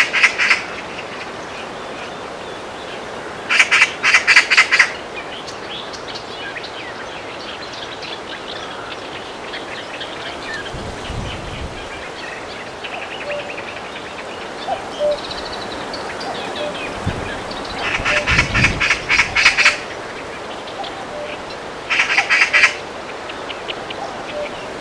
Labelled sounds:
Oriental Magpie (Pica serica)
- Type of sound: alarm call